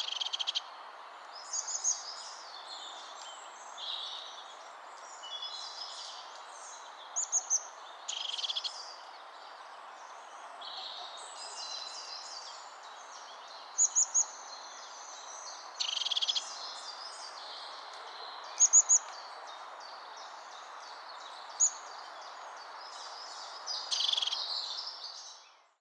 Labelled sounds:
European Crested Tit (Lophophanes cristatus)
- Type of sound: song